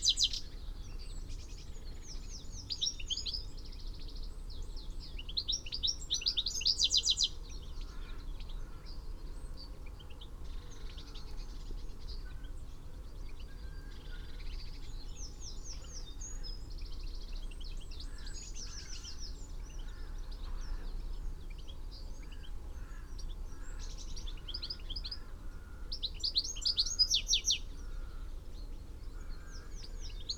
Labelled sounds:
European Goldfinch (Carduelis carduelis)